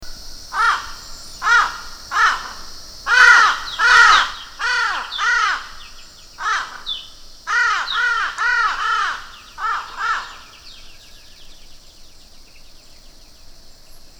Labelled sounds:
White-billed Crow (Corvus woodfordi)
- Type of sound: call
- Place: Isabel Island - 500m sw of Tiratonga village, Solomon Islands
- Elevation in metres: 500
- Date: 2015-09-22 08:07